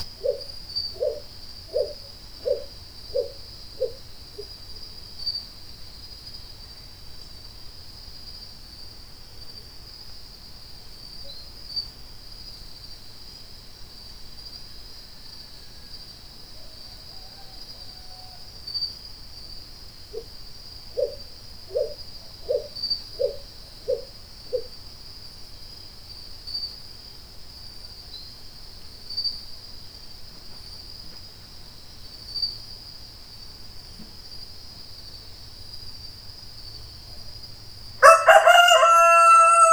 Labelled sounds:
Mottled Owl (Strix virgata)
- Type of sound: song
- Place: Zapoapan, Ixtaczoquitlán, Veracruz, Mexico
- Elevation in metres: 800
- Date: 2022-10-04 04:43